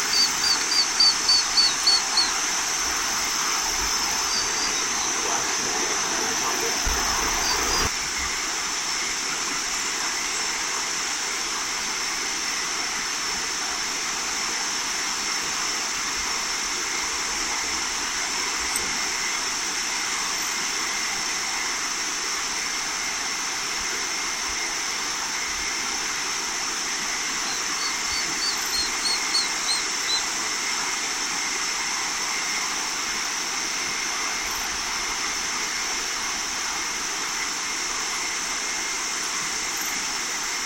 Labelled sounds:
Dwarf Sparrowhawk (Accipiter nanus)
- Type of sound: call